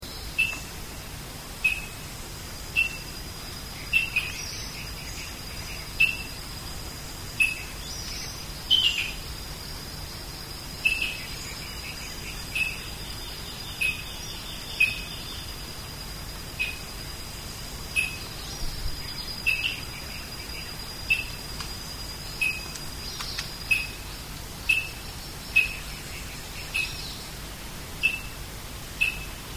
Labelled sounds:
Slaty Bristlefront (Merulaxis ater)
- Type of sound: call
- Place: Carlos Botelho State Park, Sao Paulo state, Brazil
- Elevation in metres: 70
- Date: 2005-12-09 7:30
- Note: just missed the song